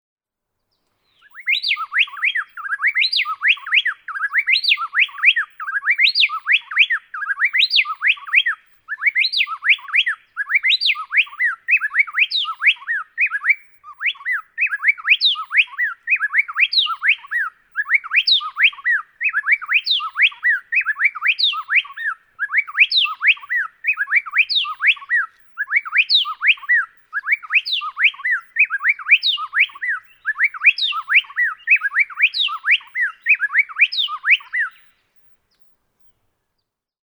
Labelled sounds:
Plain-tailed Wren (Pheugopedius euophrys)
- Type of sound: song
- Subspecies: euophrys
- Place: Tandayapa Pass, Pichincha, Ecuador
- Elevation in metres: 1900
- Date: 2012-02-12 9:45
- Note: Response to playback. In bamboo